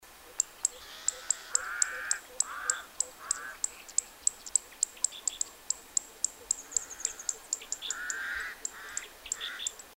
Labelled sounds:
Madagascar Cisticola (Cisticola cherina)
- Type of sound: song
- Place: Isalo National Park, Isalo, Madagascar
- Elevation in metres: 800
- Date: 2013-11-09 07:00